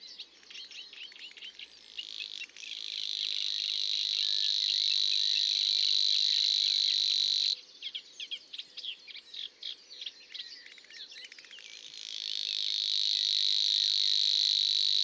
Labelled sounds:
Savi's Warbler (Locustella luscinioides)
- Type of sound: call, song
- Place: Gif-sur-Yvette, Essonne, Île-de-France, France
- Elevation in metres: 70
- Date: 2020-05-30 04:00